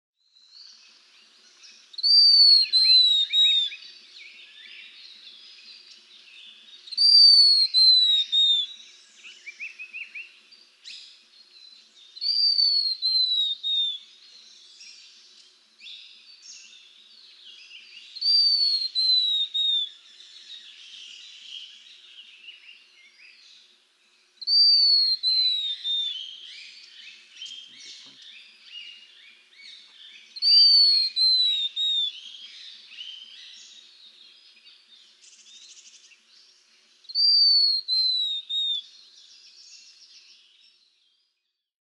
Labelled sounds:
Streaked Laughingthrush (Trochalopteron lineatum)
- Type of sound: song
- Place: Sattal, Nainital, Uttarakhand, India
- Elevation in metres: 1300
- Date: 2019-04-15 07:00